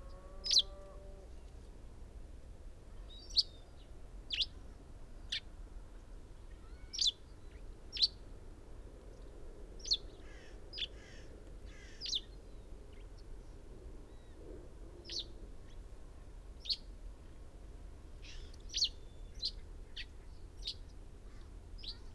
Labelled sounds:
Eurasian Tree Sparrow (Passer montanus)
- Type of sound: call